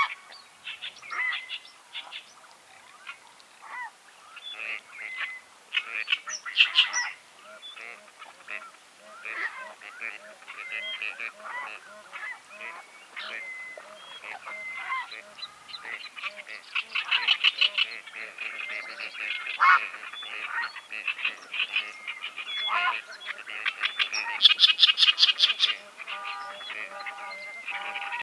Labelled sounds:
Oriental Reed Warbler (Acrocephalus orientalis)
- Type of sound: song